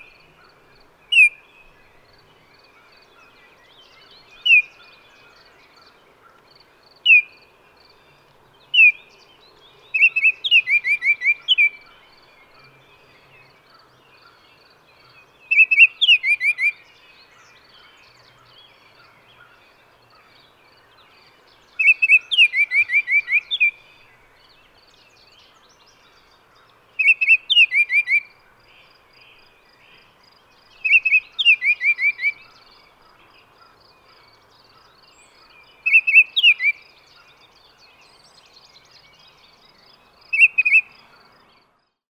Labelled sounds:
Baltimore Oriole (Icterus galbula)